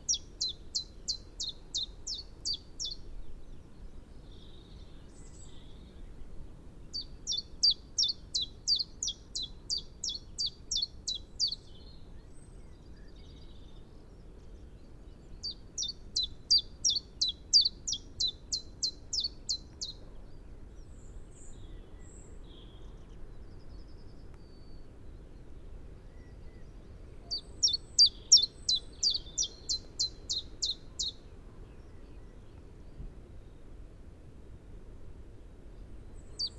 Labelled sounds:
Common Chiffchaff (Phylloscopus collybita)
- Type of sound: song